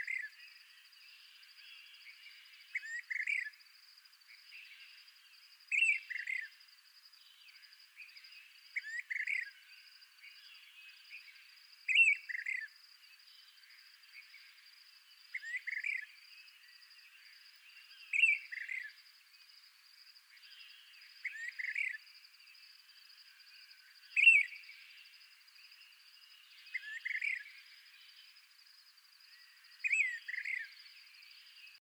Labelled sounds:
Brown-crested Flycatcher (Myiarchus tyrannulus)
- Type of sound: dawn song